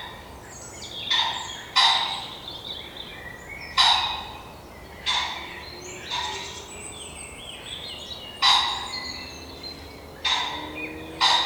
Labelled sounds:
Common Pheasant (Phasianus colchicus)
- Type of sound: call